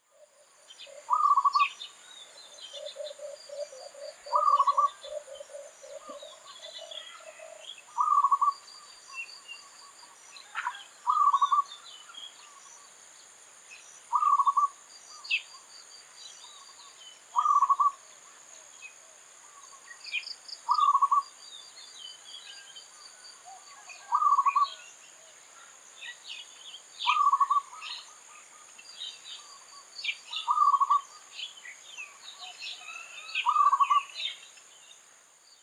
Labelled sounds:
Zebra Dove (Geopelia striata)
- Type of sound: song
- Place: Muang Champasak (lake), Champasak, Laos
- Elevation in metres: 100
- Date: 2020-10-05 06:45